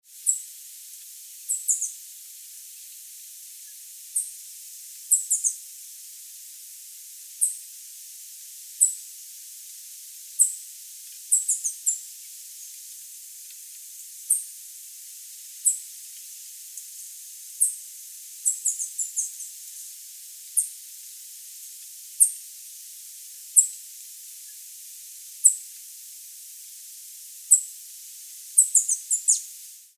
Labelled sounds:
Orange-headed Tanager (Thlypopsis sordida)
- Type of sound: song
- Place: Isla Yacireta, Itapua, Paraguay
- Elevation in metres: 80
- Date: 2001-08-25 09:30
- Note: Monte San Miguel was semideciduous native forest including arborescent cacti, growing on sandy soil and with a small river running between raised banks